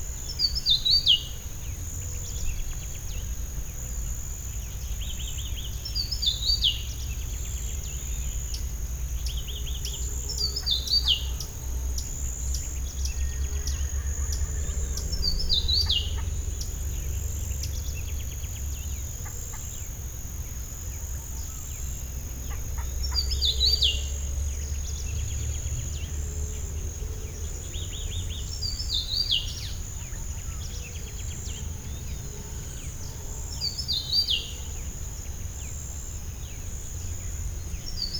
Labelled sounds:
Isthmian Wren (Cantorchilus elutus)
- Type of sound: song